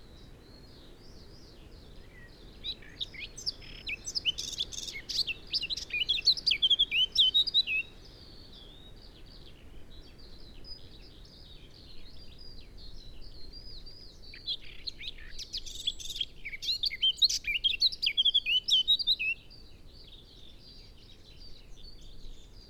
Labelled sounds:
Eurasian Blackcap (Sylvia atricapilla)
- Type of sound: song